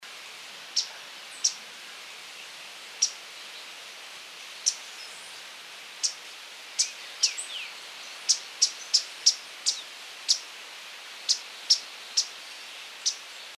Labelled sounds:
Buff-throated Warbling Finch (Microspingus lateralis)
- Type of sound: call
- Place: Pedra Redonda, São Francisco Xavier, São José dos Campos, São Paulo, Brazil
- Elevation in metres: 1850
- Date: 2018-12-02 06:52
- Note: DCB 753-4j